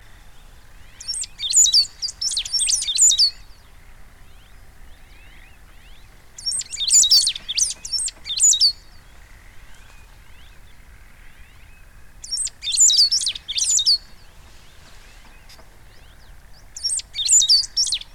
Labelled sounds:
Pampa Finch (Embernagra platensis)
- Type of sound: song
- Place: Aparados da Serra, Rio Grande do Sul, Brazil
- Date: 2005-08-04 07:30
- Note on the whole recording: ID certainty 100%. (Archiv. tape 380 side A track 13 seq. A)